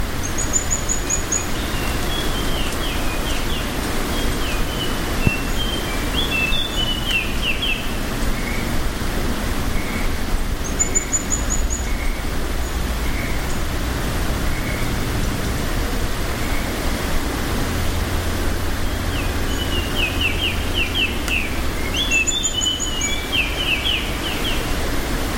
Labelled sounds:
Mountain Blackeye (Zosterops emiliae)
- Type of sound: song
- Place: Mount Kinabalu power station, Sabah, Borneo, Malaysia
- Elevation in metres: 1900
- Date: 2012-11-13 10:42
- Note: The two thrush-like song phrases. I´m not sure about the high pitched series in the background (perhaps Velvet-fronted Nuthatch)